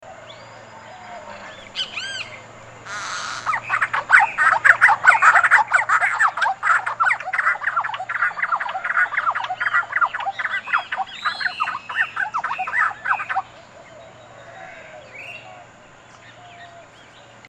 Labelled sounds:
Giant Wren (Campylorhynchus chiapensis)
- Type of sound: song
- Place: nr Puerto Arista, Chiapas, Mexico
- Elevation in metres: 10
- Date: 2015-03-23 07:30